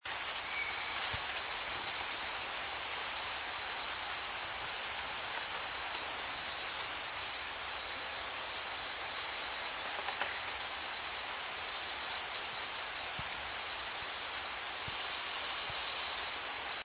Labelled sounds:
Uniform Finch (Haplospiza unicolor)
- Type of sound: call
- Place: Taquaril - Petrópolis - RJ, Brazil
- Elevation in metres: 1000
- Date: 2007-04-23 06:45